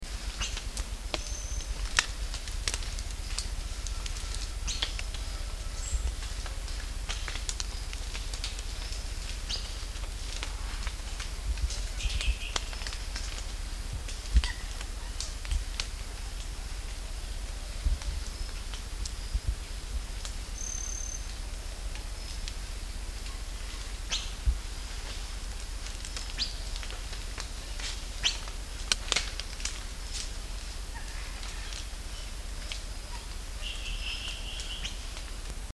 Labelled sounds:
Razor-billed Curassow (Mitu tuberosum)
- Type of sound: call
- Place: Cristalino Jungle Lodge, MT, Brazil
- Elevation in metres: 240
- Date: 2004-06-16
- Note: Previously published on AVoCet as AV10105. Certainty: 100%. ID determined by: seen. GPS: Google Earth. alarm